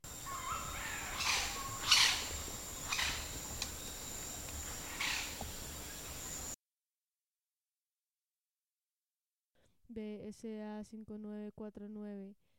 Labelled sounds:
Scaly-breasted Woodpecker (Celeus grammicus)
- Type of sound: call
- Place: Caquetá, Solano, PNN Chiribiquete, Cunaré- Amú, Colombia
- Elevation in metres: 350
- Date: 2001-01-02